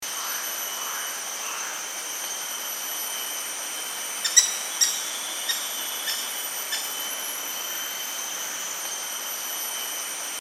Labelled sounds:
Maroon Woodpecker (Blythipicus rubiginosus)
- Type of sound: call
- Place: Forest Research Institute Malaysia FRIM, Malaysia
- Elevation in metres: 260
- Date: 2019-12-19 10:33